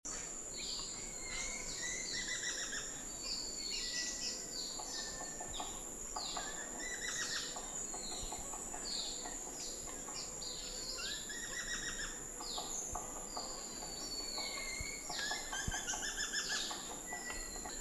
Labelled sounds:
Black-striped Woodcreeper (Xiphorhynchus lachrymosus)
- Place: Costa Rica Carate Corcovado Luna Lodge, Costa Rica
- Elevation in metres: 155
- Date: 2010-04-23